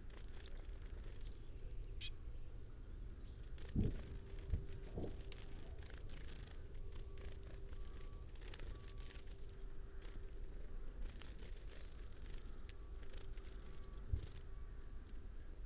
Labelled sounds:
Eurasian Blue Tit (Cyanistes caeruleus)